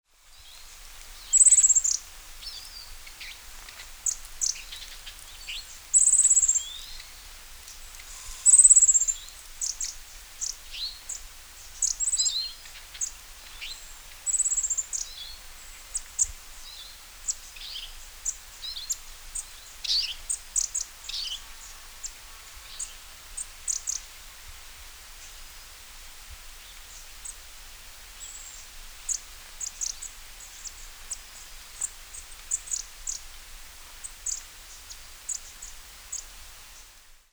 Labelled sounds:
Black-throated Bushtit (Aegithalos concinnus)
- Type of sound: call, song
- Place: Anmashan, Taiwan
- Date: 2008-03-04